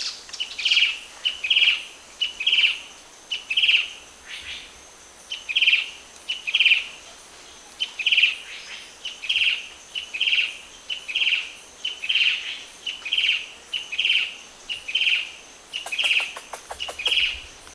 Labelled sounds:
Red-tailed Vanga (Calicalicus madagascariensis)
- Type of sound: call